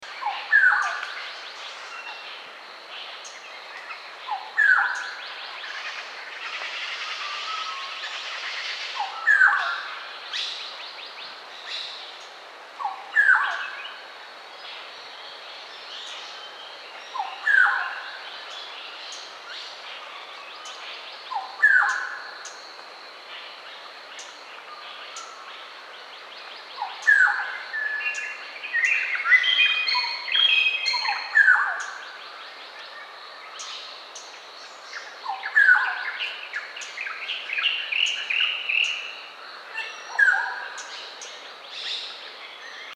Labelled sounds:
Black-hooded Oriole (Oriolus xanthornus)
- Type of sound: song
- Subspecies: maderaspatanus
- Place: Thattekad Bird Sanctuary nr Periyar River, Ernakulam, Kerala, India
- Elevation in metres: 60
- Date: 2016-02-02 06:50